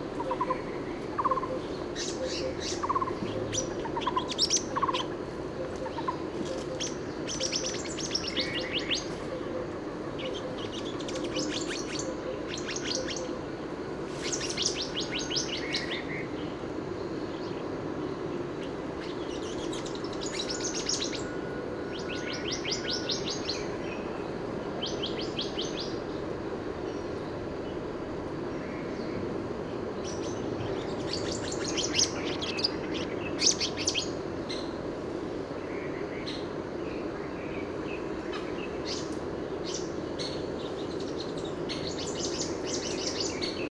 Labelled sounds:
Black-naped Monarch (Hypothymis azurea)
- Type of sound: call